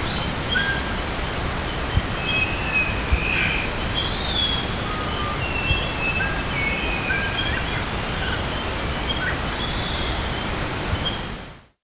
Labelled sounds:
Taiwan Whistling Thrush (Myophonus insularis)
- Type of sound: song